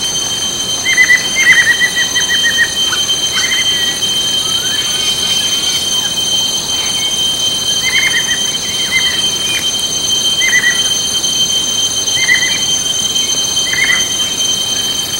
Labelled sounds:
Greater Necklaced Laughingthrush (Pterorhinus pectoralis)
- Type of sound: call
- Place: Manmao, Arunachal Pradesh, India
- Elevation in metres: 550
- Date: 2013-10-18 07:10